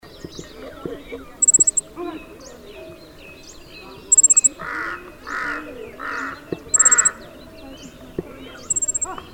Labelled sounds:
Dark-sided Flycatcher (Muscicapa sibirica)
- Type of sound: call
- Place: Chamoli, Uttarakhand, India
- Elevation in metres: 3000
- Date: 2013-05-25 11:30